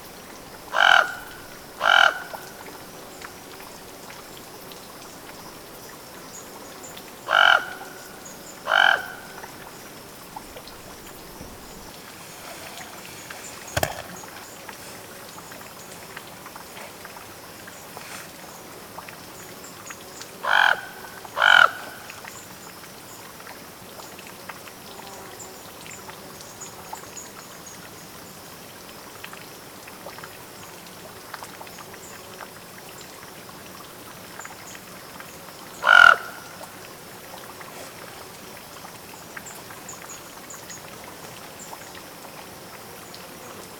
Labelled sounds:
White-necked Raven (Corvus albicollis)
- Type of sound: call
- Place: Rock wall, Chita Forest, southern Udzungwa Scarp (btw Funo and Suni camps), Tanzania
- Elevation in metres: 1348
- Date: 2019-07-09 12:46